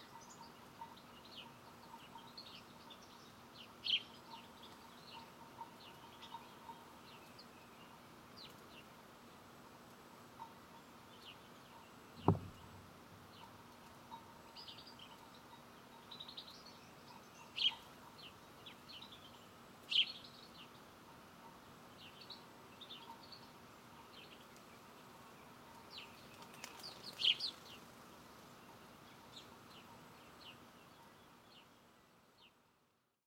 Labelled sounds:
House Sparrow (Passer domesticus)